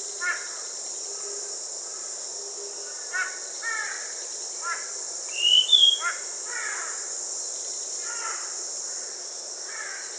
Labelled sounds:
Ryukyu Flycatcher (Ficedula owstoni)
- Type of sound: song